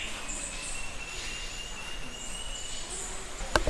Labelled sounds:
Rufous-tailed Jacamar (Galbula ruficauda)
- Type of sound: song
- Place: Quebrada Valencia, Guachaca river, Santa Marta, Magdalena, Colombia
- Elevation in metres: 120
- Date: 2017-01-04 09:00
- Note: Heard on forest interior at understory of lowland rain forest. Recording distance was 10 meters or more